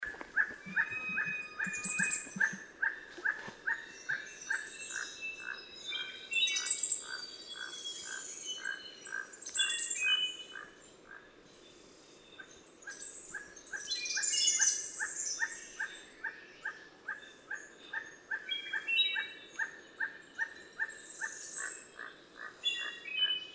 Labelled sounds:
Emerald Toucanet (Aulacorhynchus prasinus)
- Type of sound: call
- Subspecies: prasinus
- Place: Campamento El Triunfo, Chiapas, Mexico
- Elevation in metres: 1900
- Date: 2015-03-26 06:37
- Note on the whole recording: several birds in primary forest; subspecies unclear, old stenorhabdus, incl in virescens per HBW, nominate per IOC; 1st of two recordings, other XC335065 (better)